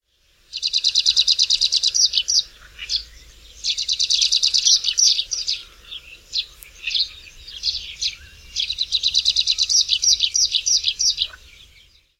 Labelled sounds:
Dead Sea Sparrow (Passer moabiticus)
- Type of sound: song
- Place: Birecik, Şanlıurfa, Turkey
- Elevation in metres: 340
- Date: 2007-05-30 07:00